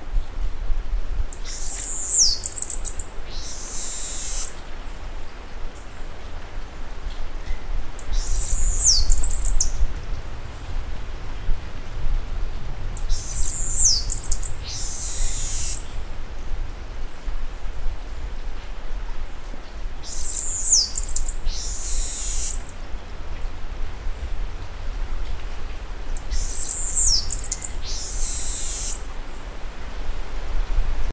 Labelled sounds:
Bananaquit (Coereba flaveola)
- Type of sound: song